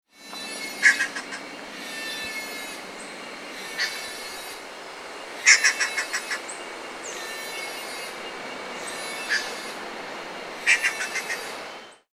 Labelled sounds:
Band-backed Wren (Campylorhynchus zonatus)
- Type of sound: call
- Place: Río Claro, Doradal, Antioquia, Colombia
- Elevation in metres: 1500
- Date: 2011-02-04 11:30